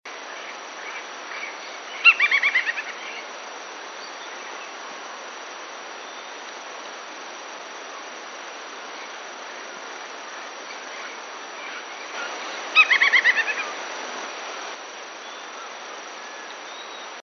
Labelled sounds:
Lineated Woodpecker (Dryocopus lineatus)
- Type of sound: song
- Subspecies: erythrops
- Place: Reserva Natural da Vale - Linhares, Espirito Santo, Brazil
- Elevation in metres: 70